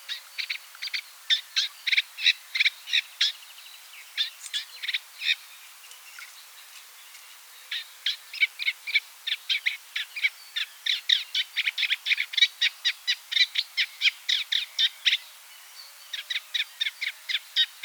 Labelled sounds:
Eurasian Reed Warbler (Acrocephalus scirpaceus)